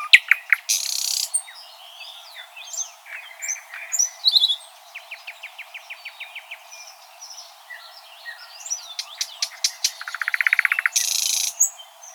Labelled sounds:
Thrush Nightingale (Luscinia luscinia)
- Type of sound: song